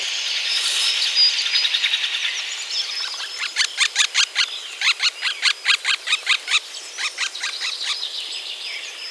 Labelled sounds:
Great Spotted Woodpecker (Dendrocopos major)
- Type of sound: alarm call, call, flight call, excitement calls
- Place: Włodawa (near Żłobek), włodawski, lubelskie, Poland
- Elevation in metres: 160
- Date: 2019-03-21 09:00